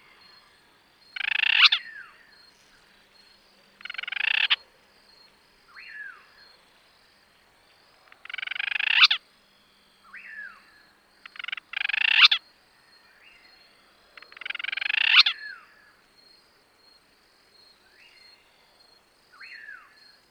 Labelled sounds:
White-throated Flycatcher (Empidonax albigularis)
- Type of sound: song